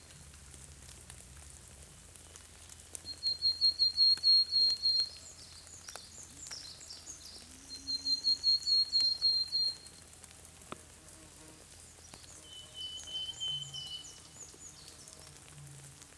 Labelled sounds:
Willow Tit (Poecile montanus)